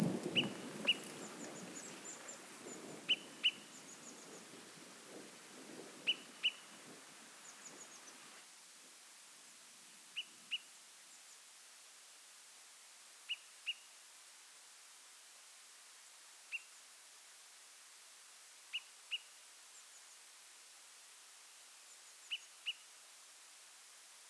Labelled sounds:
Greater Pewee (Contopus pertinax)
- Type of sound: call
- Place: Carretera 16--KM 286, Yécora, Sonora, Mexico
- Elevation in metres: 1700
- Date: 2015-08-14 16:15
- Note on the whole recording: High pass filter ran and amplified. Thunder in the beginning. Very mixed pine-oak. Had been doing Mountain Pygmy Owl calls prior to this plus real owl was around as well. Same as individual in XC283530 which was taken after this recording